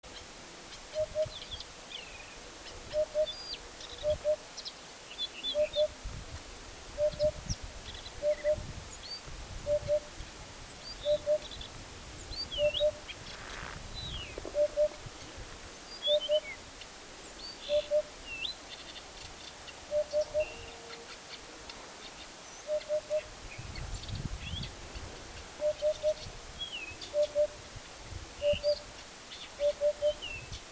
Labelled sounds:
Eurasian Hoopoe (Upupa epops)
- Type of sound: song
- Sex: male
- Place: Yrgyz District, Aktobe, Kazakhstan
- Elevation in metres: 120
- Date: 2014-05-17 08:30